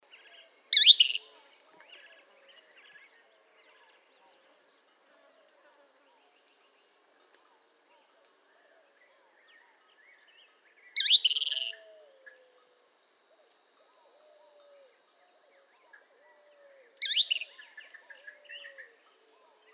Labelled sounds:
Thick-billed Kingbird (Tyrannus crassirostris)
- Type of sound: call
- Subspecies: pompalis
- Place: Cañón Cieneguilla, Alamos, Sonora, MX, Mexico
- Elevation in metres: 400
- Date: 2018-07-22 08:23